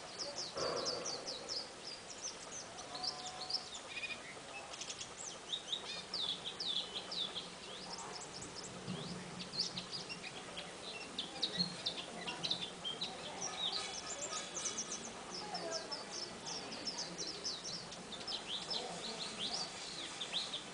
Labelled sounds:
Swinhoe's White-eye (Zosterops simplex)
- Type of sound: song